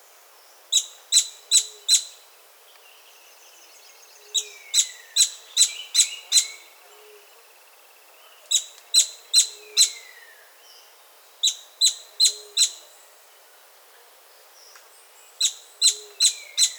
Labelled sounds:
Streak-capped Treehunter (Thripadectes virgaticeps)
- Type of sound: song
- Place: Mashpi Road, Pichincha, Ecuador
- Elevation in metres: 1400
- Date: 2017-09-24 08:00
- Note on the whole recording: Mid-levels of degraded roadside forest patch, breeding close-by in small landslide